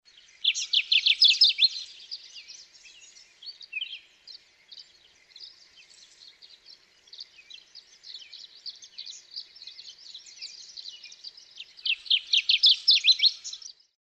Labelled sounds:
Kirtland's Warbler (Setophaga kirtlandii)
- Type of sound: song
- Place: Tawas Point, Michigan, United States
- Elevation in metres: 50
- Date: 2008-05-20 16:00
- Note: Recorded a bit too loud -- the bird was just at a few metres, near the ground. This was a migrant bird, present for a day right at the tip of Tawas Pt